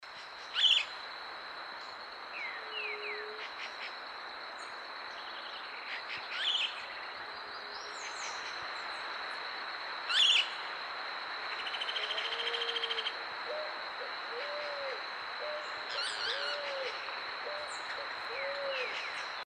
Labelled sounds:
Boat-billed Flycatcher (Megarynchus pitangua)
- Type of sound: call
- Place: Taquaril - Petrópolis - RJ, Brazil
- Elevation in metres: 1000
- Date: 2009-03-21 06:30